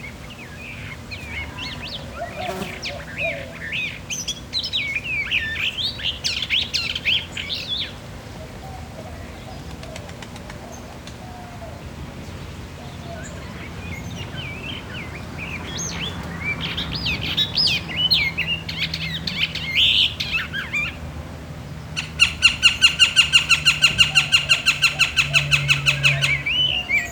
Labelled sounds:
Grey Thrasher (Toxostoma cinereum)
- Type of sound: song